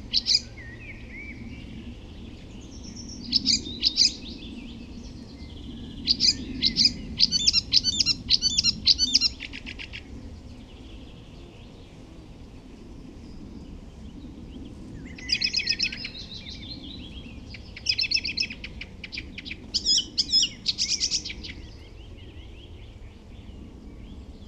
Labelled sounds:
Icterine Warbler (Hippolais icterina)
- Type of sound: song